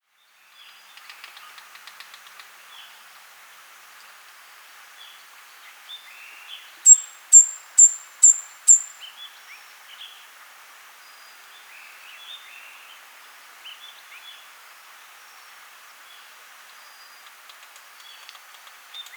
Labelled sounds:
Speckled Piculet (Picumnus innominatus)
- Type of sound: call, drumming
- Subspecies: malayorum
- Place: Mae Phoe Bird Trail, Doi Angkhang, Chiang Mai Province, Thailand
- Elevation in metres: 1500
- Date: 2016-12-25 16:30